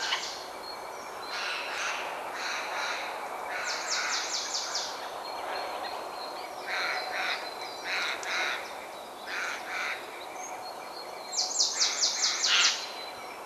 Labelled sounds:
Eurasian Jay (Garrulus glandarius)